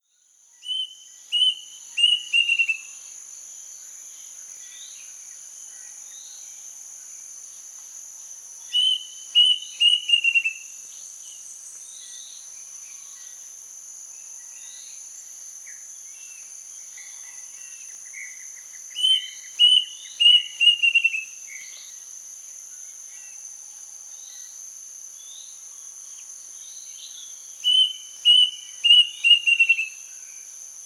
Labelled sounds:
Plaintive Cuckoo (Cacomantis merulinus)
- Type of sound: song
- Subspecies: threnodes
- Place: Taman Negara National Park, Malaysia
- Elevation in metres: 110
- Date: 1988-02-22 08:00